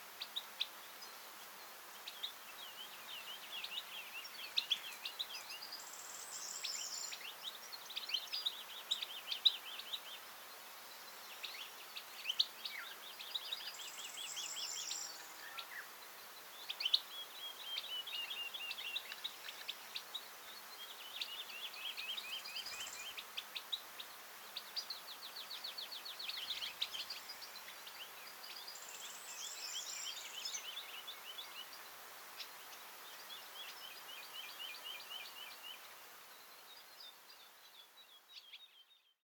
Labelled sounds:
European Goldfinch (Carduelis carduelis)